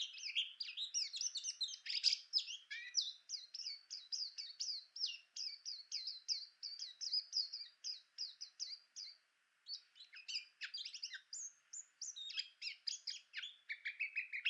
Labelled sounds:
Swinhoe's White-eye (Zosterops simplex)